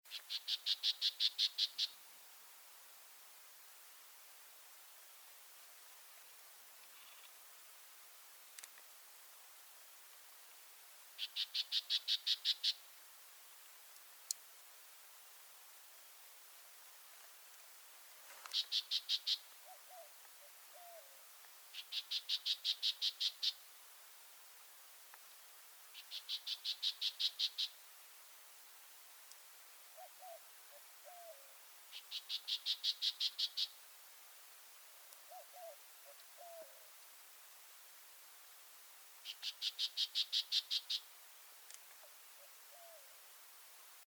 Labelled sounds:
Black-tailed Gnatcatcher (Polioptila melanura)
- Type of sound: call
- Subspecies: lucida
- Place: Arroyo Huatamote, near Percebu, Baja California, Mexico
- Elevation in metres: 100
- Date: 2008-05-07 16:45
- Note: individual No 1 recorded on this date